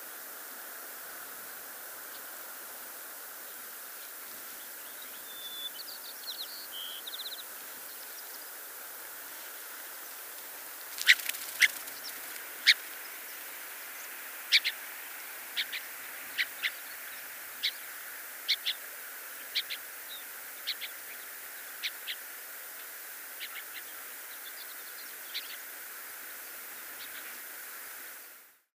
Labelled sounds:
Black Rosy Finch (Leucosticte atrata)